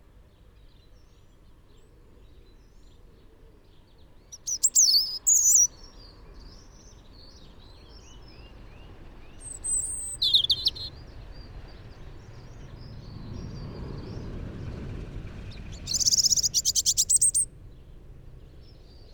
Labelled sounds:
European Robin (Erithacus rubecula)
- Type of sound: song